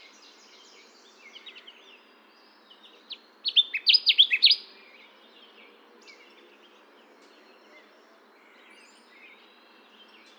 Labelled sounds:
Connecticut Warbler (Oporornis agilis)
- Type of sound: song